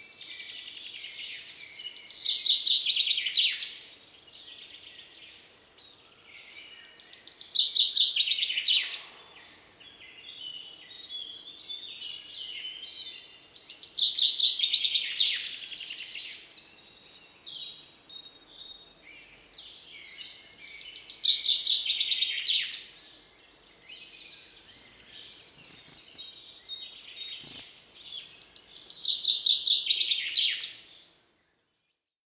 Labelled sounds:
Common Chaffinch (Fringilla coelebs)
- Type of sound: song